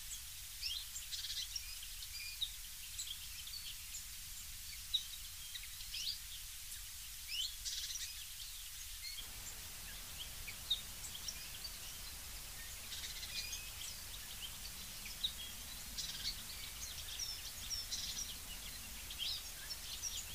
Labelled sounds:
Common Linnet (Linaria cannabina)